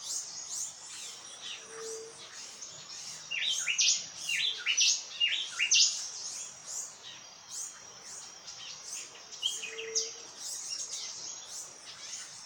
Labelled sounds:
Bay Wren (Cantorchilus nigricapillus)
- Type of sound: song